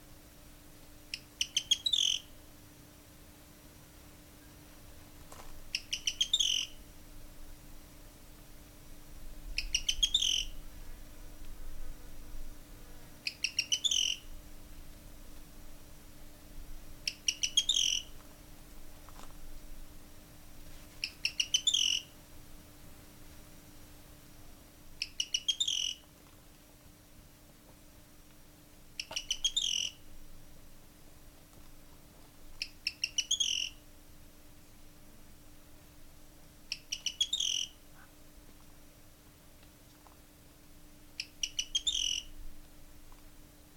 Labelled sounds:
Pearly-vented Tody-Tyrant (Hemitriccus margaritaceiventer)